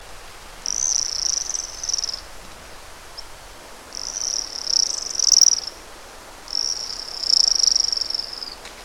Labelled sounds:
White-tipped Swift (Aeronautes montivagus)
- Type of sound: call
- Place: Dinira National Park, Lara, Venezuela
- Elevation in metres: 2400
- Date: 2000-07-23 09:00
- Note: ID certainty 100%. (Archiv. tape 111 side B track 26 seq. A)